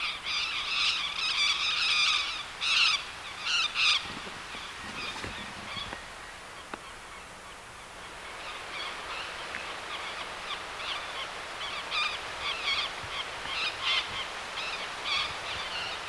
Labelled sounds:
Fuertes's Parrot (Hapalopsittaca fuertesi)
- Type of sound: flight call
- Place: Finca La Judea, Vereda Pedregales Alto, Génova, Quindio, Colombia
- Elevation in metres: 3300
- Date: 2009-04-10 17:30
- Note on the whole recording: OHM059B. 1326. Regrabación de XC129420 . Cinco individuos en vuelo cerca al borde de bosque. 30-40m del mic